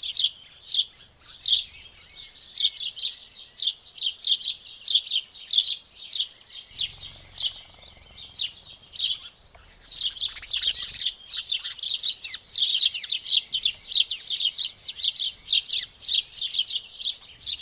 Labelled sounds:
House Sparrow (Passer domesticus)